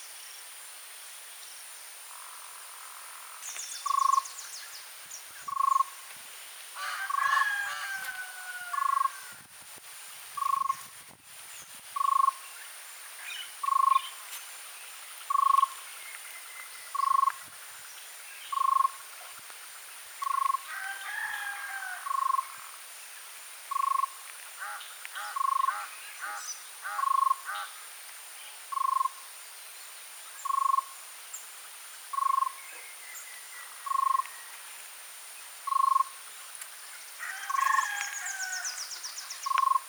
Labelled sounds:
Red-rumped Tinkerbird (Pogoniulus atroflavus)
- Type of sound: song
- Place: Twifo, Central, Ghana
- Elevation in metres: 150
- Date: 2018-04-30 08:30
- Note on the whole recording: Single bird in tree about 10 meters high. Compare to XC407976 and XC352221